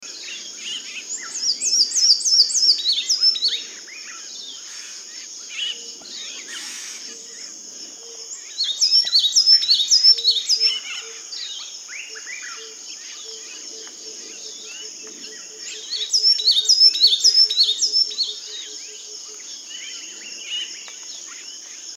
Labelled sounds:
Cabanis's Bunting (Emberiza cabanisi)
- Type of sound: song
- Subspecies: orientalis
- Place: Dzalamyama - s of lodge nr dambo, Central Region, Malawi
- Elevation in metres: 1200
- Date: 2015-12-14 08:04